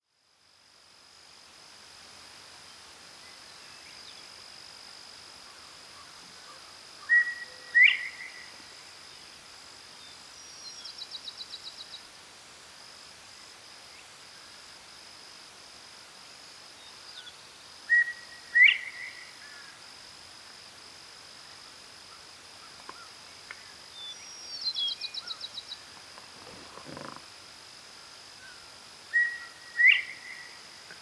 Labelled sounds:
Northern Bobwhite (Colinus virginianus)
- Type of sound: song
- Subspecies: floridanus
- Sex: male
- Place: Avon Park Air Force Range, Highlands County, Florida, United States
- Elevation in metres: 20
- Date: 2017-05-11 08:00
- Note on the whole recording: Natural vocalizations of male Northern Bobwhite sitting midway of small pine in scrub palmetto/pine plantation habitat Recorded using Nokia Lumia 635 with Audio Recorder HiFi app; edited with Audacity: high-pass filter, noise reduction, and volume amplification Clear skies, no wind, 26°C